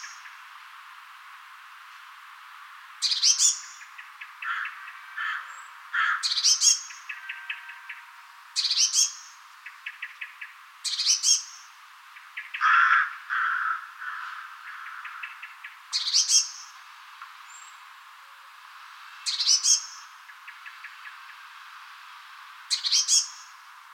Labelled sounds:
Eurasian Blue Tit (Cyanistes caeruleus)
- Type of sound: call